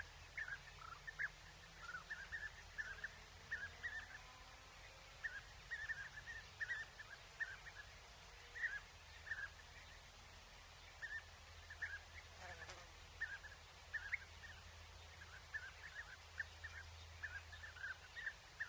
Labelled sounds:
European Bee-eater (Merops apiaster)